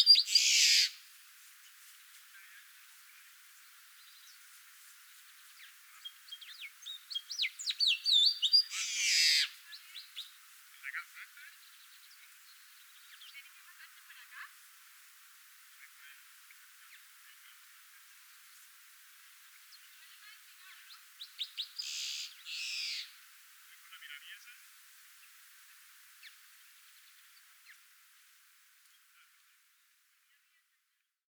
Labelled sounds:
Long-tailed Meadowlark (Leistes loyca)